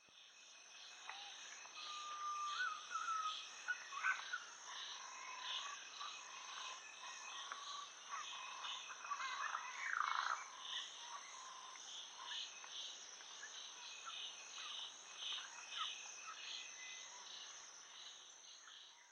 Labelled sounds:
African Green Pigeon (Treron calvus)
- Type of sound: song
- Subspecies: sharpei
- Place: Wulki Farm, Careysburg, Montserrado, Liberia
- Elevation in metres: 30
- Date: 2015-08-24 07:30